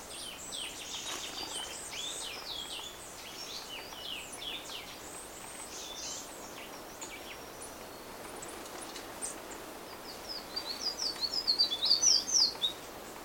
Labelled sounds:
Slaty Brushfinch (Atlapetes schistaceus)
- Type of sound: song